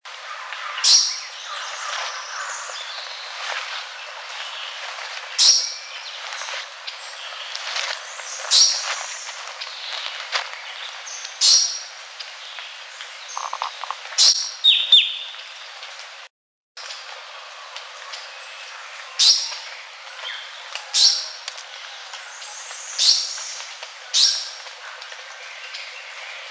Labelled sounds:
Black-cheeked Gnateater (Conopophaga melanops)
- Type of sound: call
- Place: Reserva Sooretama, Espirito Santo, Brazil
- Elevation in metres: 80
- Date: 2004-09-10 00:00